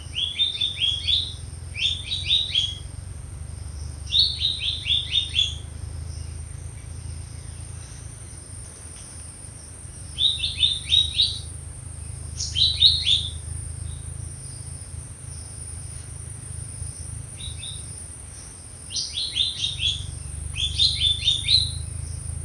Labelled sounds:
Black-naped Monarch (Hypothymis azurea)
- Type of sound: song
- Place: Paschim Bardhaman (near Bistupur), Burdwan Division, West Bengal, India
- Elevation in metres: 100
- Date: 2022-10-16 10:30